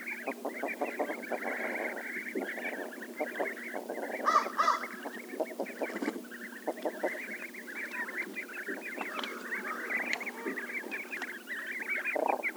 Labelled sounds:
Common Eider (Somateria mollissima)
- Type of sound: call